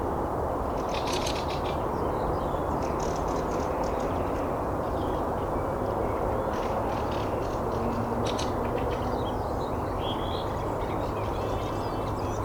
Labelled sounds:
Redwing (Turdus iliacus)
- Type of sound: song